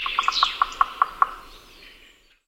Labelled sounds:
Lesser Spotted Woodpecker (Dryobates minor)
- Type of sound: drumming
- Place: Onkisalo, Luhanka, Central Finland, Finland
- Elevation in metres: 130
- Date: 2007-09-13 07:00